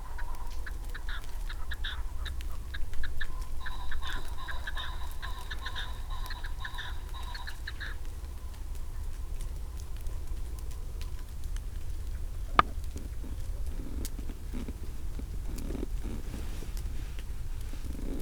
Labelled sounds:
Red-legged Partridge (Alectoris rufa)
- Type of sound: call